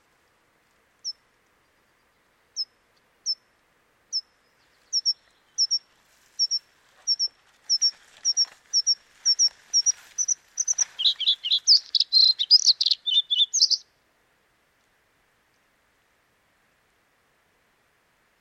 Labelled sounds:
Bluethroat (Luscinia svecica)
- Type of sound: imitation, song
- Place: Åre, Jämtland, Sweden
- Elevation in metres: 700
- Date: 2015-06-12 10:00
- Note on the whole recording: Mimicking Willow Warbler 02:09.430, Common Redstart 02:46.406, Northern Wheatear 00:41.782, 00:59.923, Meadow Pipit 00:00.647, 02:36.813 Unidentified imitation: 02:53.725